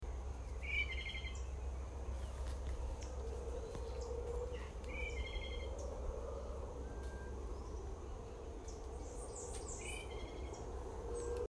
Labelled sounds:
Pale-breasted Thrush (Turdus leucomelas)
- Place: Villavicencio, Meta, Colombia
- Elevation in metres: 260
- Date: 2023-01-25 08:00
- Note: 90% certain of ID